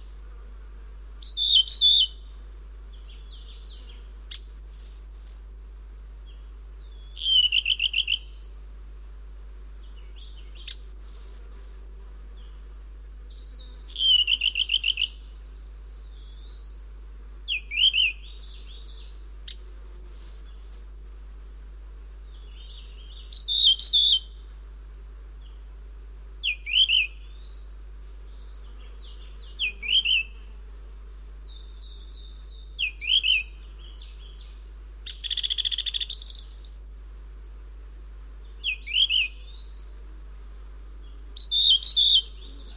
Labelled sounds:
Firethroat (Calliope pectardens)
- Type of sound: song